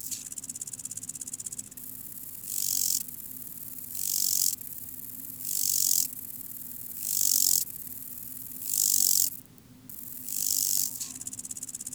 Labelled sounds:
Lesser Marsh Grasshopper (Chorthippus albomarginatus)
- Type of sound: courtship song